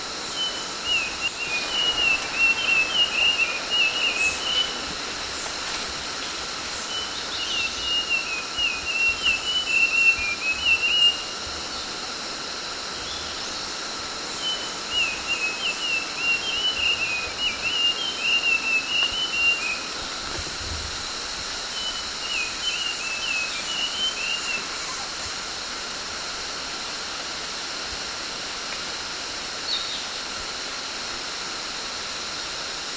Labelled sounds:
Blue-fronted Blue Flycatcher (Cyornis hoevelli)
- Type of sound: song
- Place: Lore Lindu National Park, Sulawesi, Indonesia
- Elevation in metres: 1900
- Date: 2013-09-28 09:30